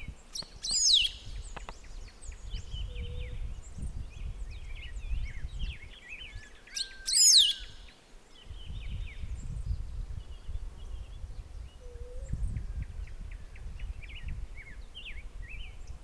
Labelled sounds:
Black-cowled Saltator (Saltator nigriceps)
- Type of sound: song